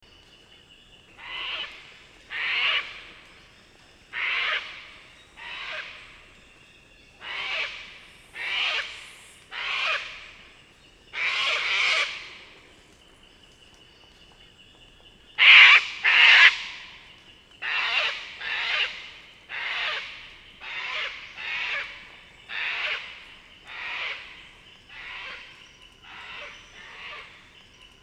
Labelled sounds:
Sulphur-crested Cockatoo (Cacatua galerita)
- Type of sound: call
- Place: Duck Creek Road, Queensland, Australia
- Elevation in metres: 900
- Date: 2015-12-29 19:30
- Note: calls from a pair of birds flying over tall, somewhat disturbed rainforest